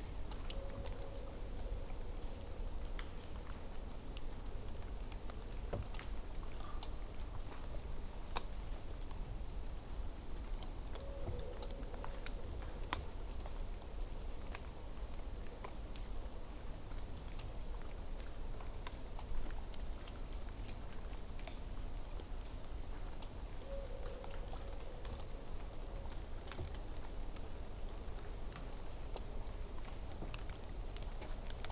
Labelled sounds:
Eurasian Eagle-Owl (Bubo bubo)
- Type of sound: song